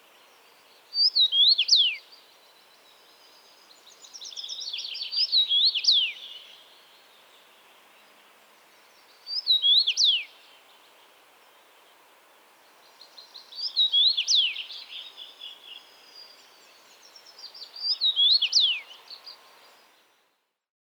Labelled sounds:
Common Rosefinch (Carpodacus erythrinus)
- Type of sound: song